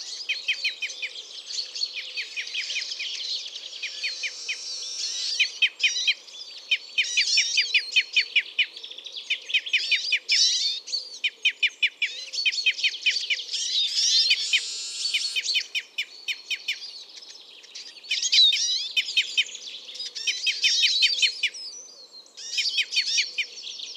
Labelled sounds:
Red Crossbill (Loxia curvirostra)